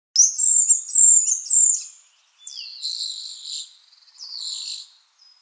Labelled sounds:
Common Starling (Sturnus vulgaris)
- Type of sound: song
- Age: adult
- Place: Dresden, Sachsen, Germany
- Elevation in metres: 120
- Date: 2022-03-06 07:48